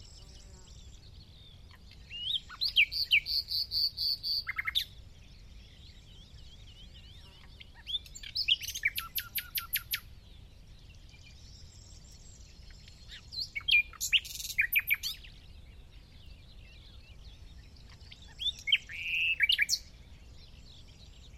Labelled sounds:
Common Nightingale (Luscinia megarhynchos)
- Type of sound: song